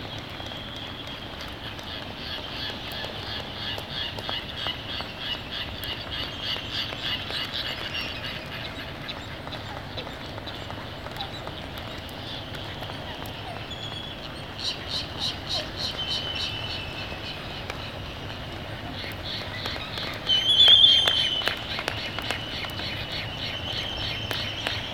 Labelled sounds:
Laysan Albatross (Phoebastria immutabilis)